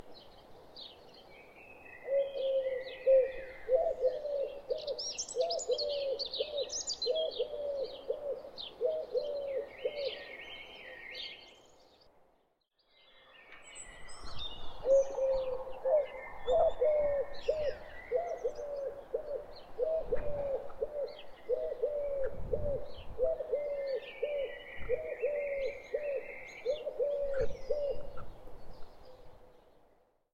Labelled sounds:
Eurasian Collared Dove (Streptopelia decaocto)
- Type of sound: song
- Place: Poitiers, Vienne, Nouvelle-Aquitaine, France
- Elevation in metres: 110
- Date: 2020-04-30 19:00